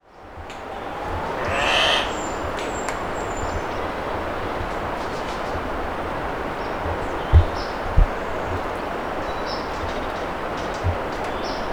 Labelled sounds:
Andean Cock-of-the-rock (Rupicola peruvianus)
- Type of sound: call
- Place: Paz de las Aves, Pichincha, Ecuador
- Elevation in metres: 1800
- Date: 2023-11-13 06:32